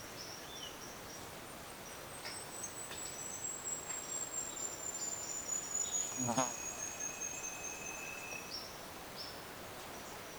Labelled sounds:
Indigo Flowerpiercer (Diglossa indigotica)
- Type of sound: song